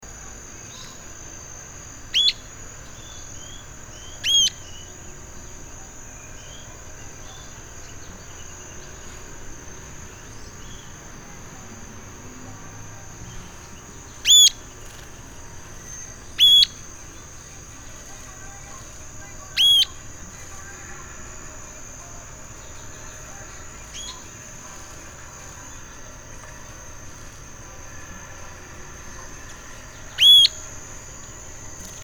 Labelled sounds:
Drab Water Tyrant (Ochthornis littoralis)
- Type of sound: call
- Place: Mitu, Vaupes, Colombia
- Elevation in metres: 190
- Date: 2011-06-13 08:00